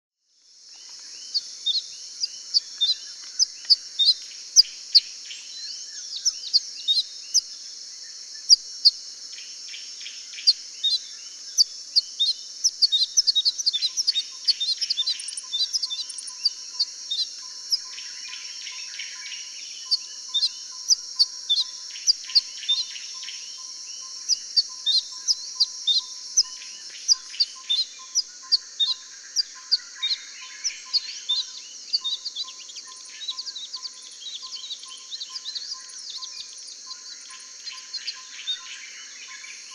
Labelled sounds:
Green-throated Sunbird (Chalcomitra rubescens)
- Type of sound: song
- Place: Mad Man's crossing, Jimbe drainage, North-western province, Zambia
- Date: 2019-09-23 07:00